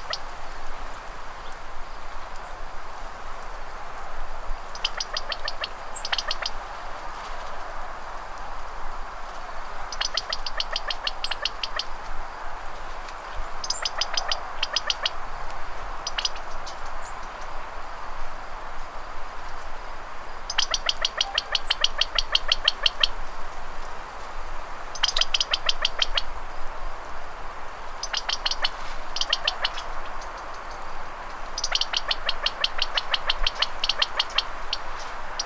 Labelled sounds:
California Quail (Callipepla californica)